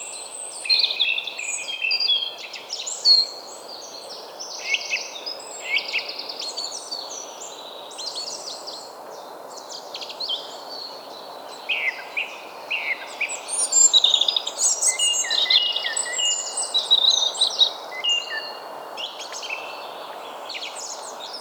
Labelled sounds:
European Robin (Erithacus rubecula)
- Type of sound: song